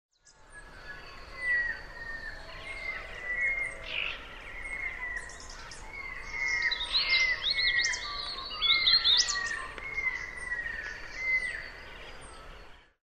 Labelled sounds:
White-winged Chough (Corcorax melanorhamphos)
- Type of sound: call
- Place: Dunach Nature Conservation Reserve, Victoria, Australia
- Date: 2023-10-14 08:00